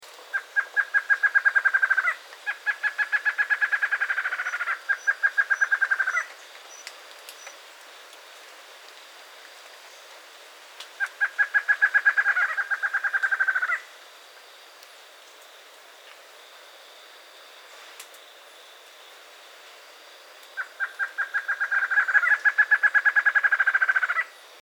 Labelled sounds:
Lined Antshrike (Thamnophilus tenuepunctatus)
- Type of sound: song
- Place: Afluente, San Martin, Peru
- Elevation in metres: 1400
- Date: 2010-01-02 09:30